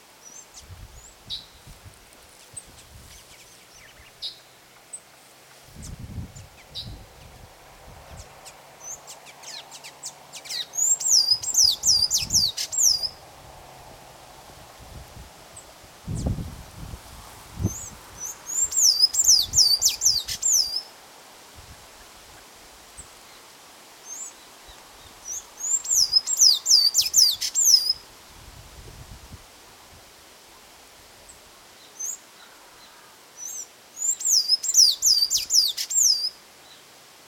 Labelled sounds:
Sayaca Tanager (Thraupis sayaca)
- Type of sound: song